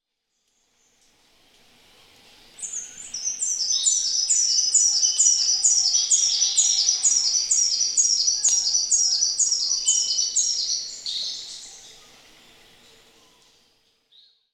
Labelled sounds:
Large-billed Scrubwren (Sericornis magnirostra)
- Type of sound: song
- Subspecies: magnirostra
- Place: Whian Whian, New South Wales, Australia
- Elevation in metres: 440
- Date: 2015-10-17 08:00